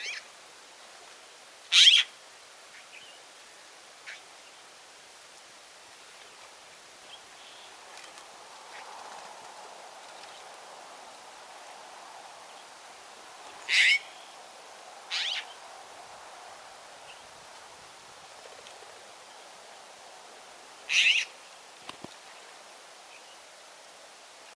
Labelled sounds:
Woodhouse's Scrub Jay (Aphelocoma woodhouseii)
- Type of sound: call